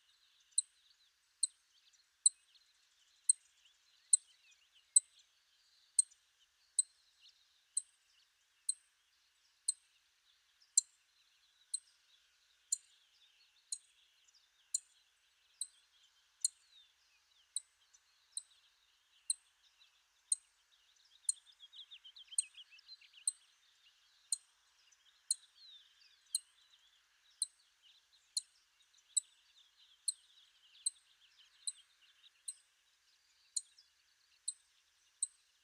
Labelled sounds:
Striped Sparrow (Oriturus superciliosus)
- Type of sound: alarm call